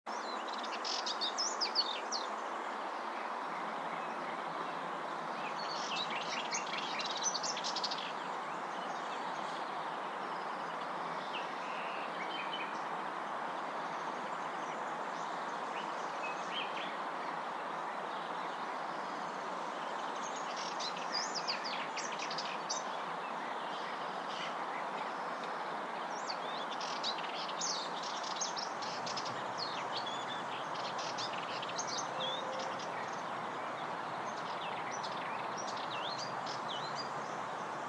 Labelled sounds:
Sardinian Warbler (Curruca melanocephala)
- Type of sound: flight call, song
- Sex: male
- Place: parque del alamillo, sevilla, andalucía, Spain
- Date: 2015-04-29
- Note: En este parque no hay a penas currucas cabecinegras, ésta es una de las pocas. El hábitat es un gran parque periurbano conectado con el río Guadalquivir. La práctica totalidad de su vegetación es autóptona y dispone además de dos buenas lagunas